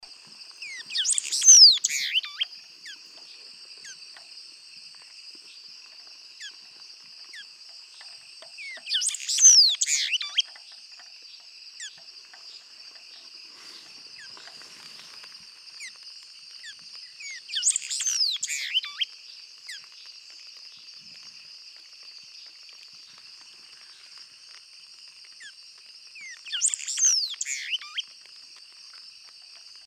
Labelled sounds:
Bar-winged Weaver (Ploceus angolensis)
- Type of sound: song
- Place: Mutinondo Wilderness, Northern Province, Zambia
- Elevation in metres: 1500
- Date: 2021-12-20